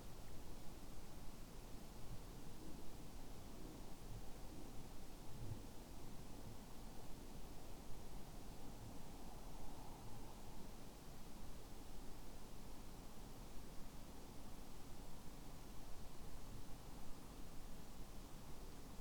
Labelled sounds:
Great Grey Owl (Strix nebulosa)
- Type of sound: song